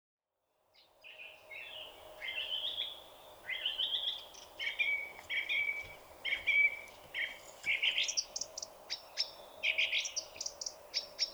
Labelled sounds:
Song Thrush (Turdus philomelos)
- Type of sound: song
- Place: Brumunddal, Langodden, Furnesfjorden, Norway
- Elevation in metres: 120
- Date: 2018-04-27 21:53